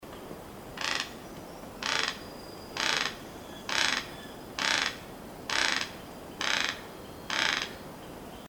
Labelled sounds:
Plate-billed Mountain Toucan (Andigena laminirostris)
- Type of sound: alarm call
- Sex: male
- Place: Reserva El Bosque, San Isidro Ricaurte, Narino, Colombia
- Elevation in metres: 1900
- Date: 2013-04-12 14:00
- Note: Borde de bosque, cerca a la microcuenca El Gualtal